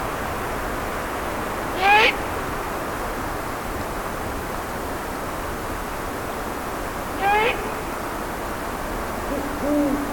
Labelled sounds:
Great Horned Owl (Bubo virginianus)
- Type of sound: call
- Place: Islip Saddle, San Gabriel Mountains, Los Angeles County, California, United States
- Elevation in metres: 2000
- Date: 2019-03-22 20:10